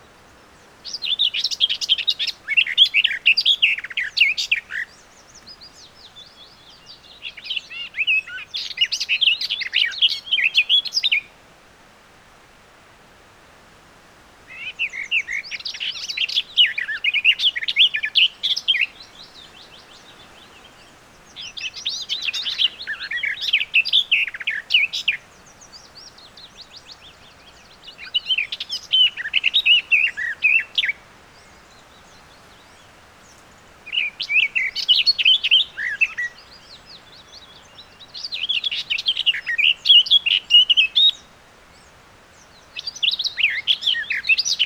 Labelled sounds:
Garden Warbler (Sylvia borin)